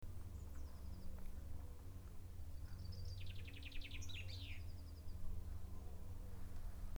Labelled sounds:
Common Chaffinch (Fringilla coelebs)
- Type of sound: song
- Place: Near Muston, Nottinghamshire, United Kingdom
- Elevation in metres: 50
- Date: 2011-03-19 11:00